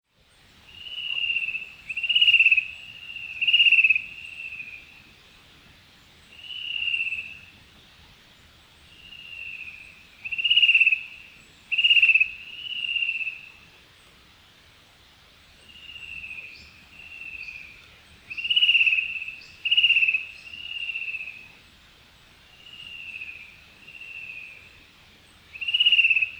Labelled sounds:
Fan-tailed Cuckoo (Cacomantis flabelliformis)
- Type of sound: call
- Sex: male
- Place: Royal National Park, New South Wales, Australia
- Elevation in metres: 40
- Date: 2016-05-17 06:30
- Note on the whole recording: Pre-dawn. Three, possibly more, males trilling